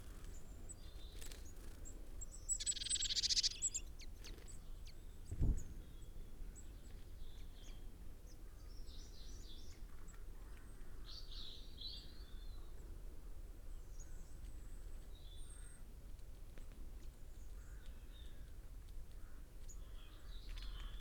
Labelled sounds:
Eurasian Blue Tit (Cyanistes caeruleus)
- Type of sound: call
- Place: Ryedale District (near West Lutton), North Yorkshire, England, United Kingdom
- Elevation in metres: 100
- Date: 2017-01-29 07:49
- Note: Blue tit calls ... not filtered ... parabolic ... background noise ... two birds